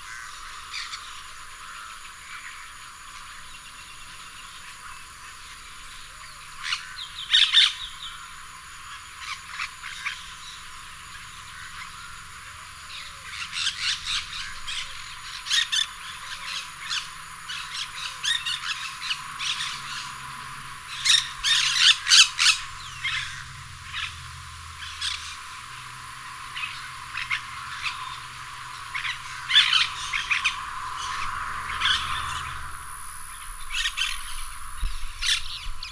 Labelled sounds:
Olive-throated Parakeet (Eupsittula nana)